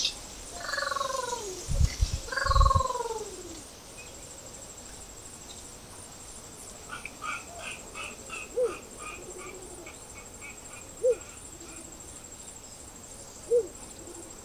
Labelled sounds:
Mourning Collared Dove (Streptopelia decipiens)
- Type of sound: call, song
- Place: University Campus, Maiduguri, Borno, Nigeria
- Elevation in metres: 340
- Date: 2020-11-16 17:30